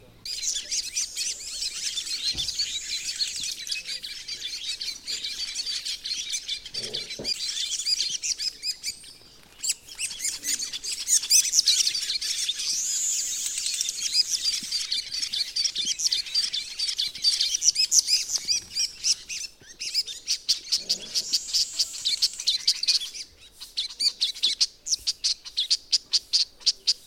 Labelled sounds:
Vieillot's Black Weaver (Ploceus nigerrimus)
- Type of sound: song
- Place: Kinkiizi (near Buhoma), Wilaya ya Kanungu, Mkoa wa Magharibi, Uganda
- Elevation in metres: 1500
- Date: 2005-11-04 06:30